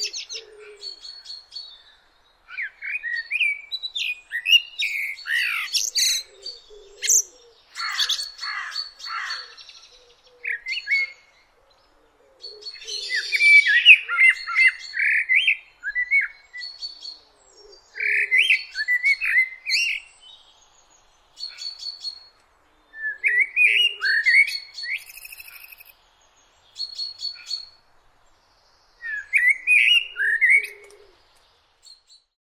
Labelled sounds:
Common Blackbird (Turdus merula)
- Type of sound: song